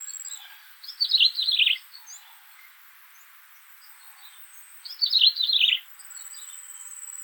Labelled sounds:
Yellow-bellied Prinia (Prinia flaviventris)
- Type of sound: song
- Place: Yaek Uthayan (near Bangkok), Thawi Watthana, Krung Thep Maha Nakhon, Thailand
- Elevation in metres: 0
- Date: 2024-01-16 15:00